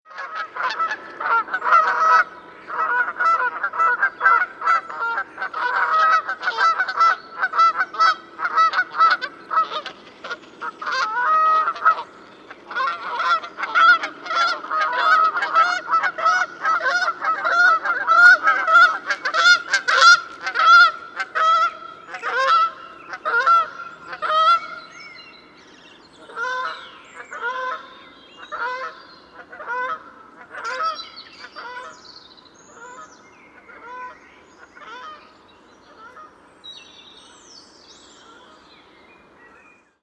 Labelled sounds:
Canada Goose (Branta canadensis)
- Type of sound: alarm call, call, flight call
- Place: Geel, Antwerpen, Vlaanderen, Belgium
- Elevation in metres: 20
- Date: 2021-02-28 19:55
- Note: A pair lifting up and flying by